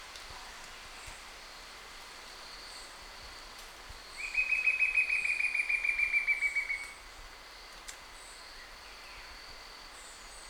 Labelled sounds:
East Amazonian Fire-eye (Pyriglena leuconota)
- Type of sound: song
- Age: adult
- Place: Canaã dos Carajás, State of Pará, Brazil
- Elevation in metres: 650
- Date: 0201-09-21 08:22